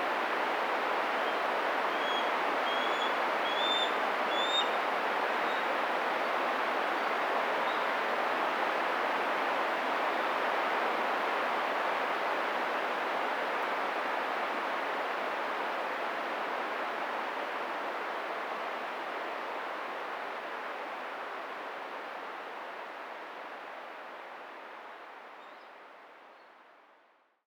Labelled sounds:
Harris's Hawk (Parabuteo unicinctus)